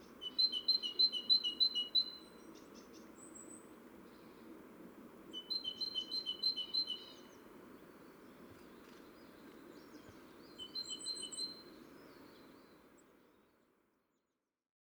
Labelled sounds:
Great Tit (Parus major)
- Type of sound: song